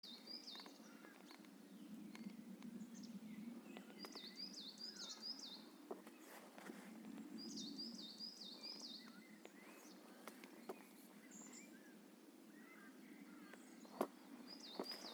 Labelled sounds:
Coal Tit (Periparus ater)
- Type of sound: song
- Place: Châtillens, Lavaux-Oron, Vaud, Switzerland
- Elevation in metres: 700
- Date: 2015-04-03 17:30